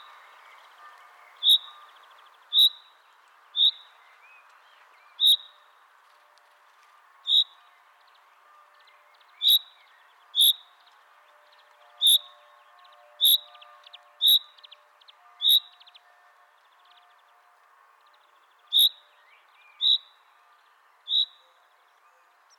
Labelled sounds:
Common Chaffinch (Fringilla coelebs)